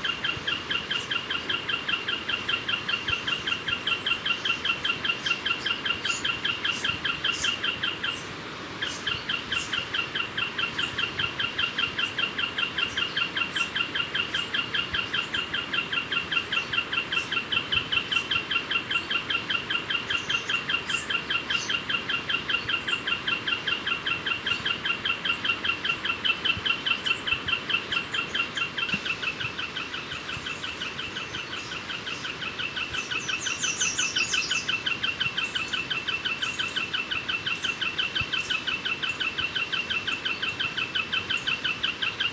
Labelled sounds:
El Oro Tapaculo (Scytalopus robbinsi)
- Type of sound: male fast song